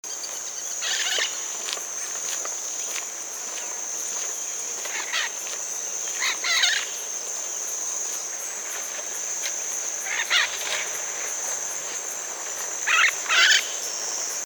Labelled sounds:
White-eyed Parakeet (Psittacara leucophthalmus)
- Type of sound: flight call
- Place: Guajará-Mirim, RO. c.20 km SE of Pakaas Palafitas Lodge, Brazil
- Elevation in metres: 130
- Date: 2003-03-30 08:51